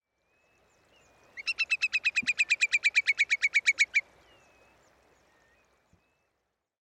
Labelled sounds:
Eurasian Whimbrel (Numenius phaeopus)
- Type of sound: call
- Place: L'Aiguillon-la-Presqu'ile, Vendée, Pays de la Loire, France
- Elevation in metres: 0
- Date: 2023-04-27 13:49